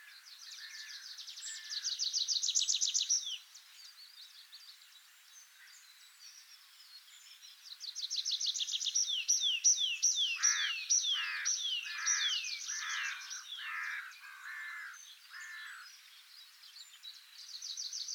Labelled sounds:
Tree Pipit (Anthus trivialis)
- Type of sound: song